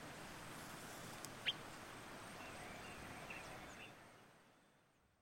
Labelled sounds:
Banded Martin (Neophedina cincta)
- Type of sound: call
- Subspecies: parvula
- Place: Nyonié, Estuaire, Gabon
- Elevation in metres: 10
- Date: 2019-08-31 17:00